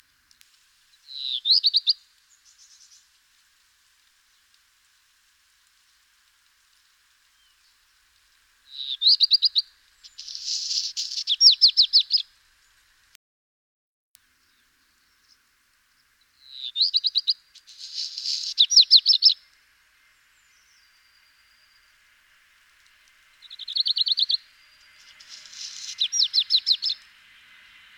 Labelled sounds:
Black Redstart (Phoenicurus ochruros)
- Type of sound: song
- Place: Toulouse, Haute-Garonne, Occitanie, France
- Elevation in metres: 150
- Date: 2018-03-28 12:30